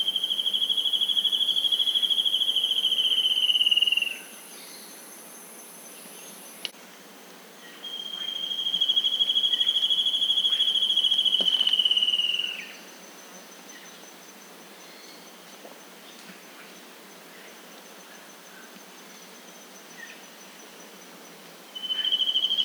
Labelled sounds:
Spot-backed Antshrike (Hypoedaleus guttatus)
- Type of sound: song